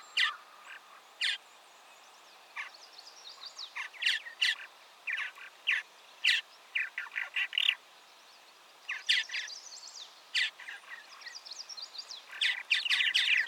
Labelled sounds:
Purple Martin (Progne subis)